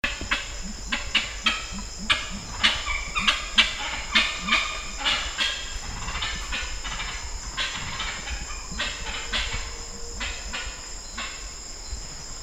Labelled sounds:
Dark-winged Trumpeter (Psophia viridis)
- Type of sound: call, song
- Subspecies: dextralis
- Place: Trairão, Para, Brazil
- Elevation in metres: 110
- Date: 2013-09-26 08:30